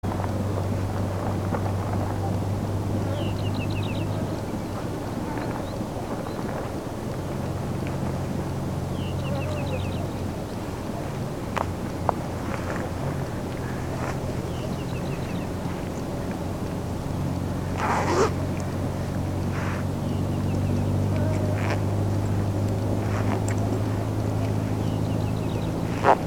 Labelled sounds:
Redwing (Turdus iliacus)
- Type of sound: song
- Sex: male
- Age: adult
- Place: Khonuu, Momskiy Natsional'nyy Ulus, Respublika Sakha (Yakutiya), Russian Federation
- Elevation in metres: 200
- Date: 2021-06-05 22:30